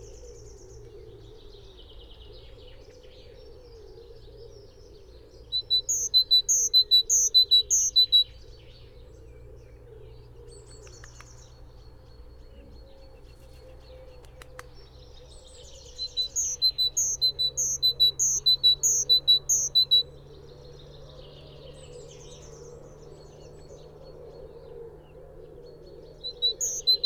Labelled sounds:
Great Tit (Parus major)